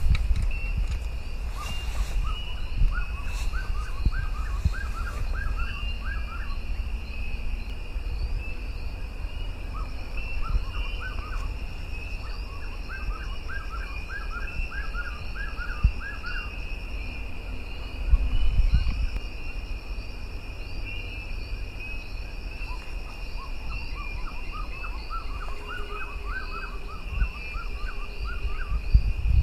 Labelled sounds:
Lyre-tailed Nightjar (Uropsalis lyra)
- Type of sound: song
- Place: Quebrada Esperanza, Abra Patricia area, Peru
- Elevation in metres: 1800
- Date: 2006-09-23 16:30
- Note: Birds not seen, no playback